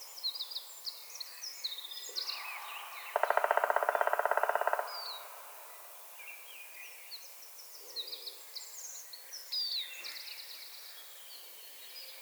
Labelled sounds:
Black Woodpecker (Dryocopus martius)
- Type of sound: drumming